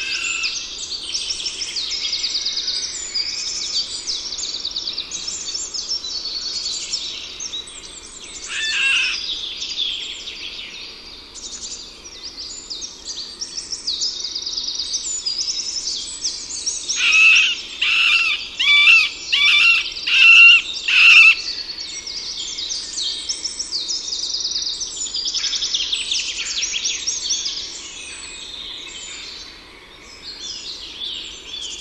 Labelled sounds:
Middle Spotted Woodpecker (Dendrocoptes medius)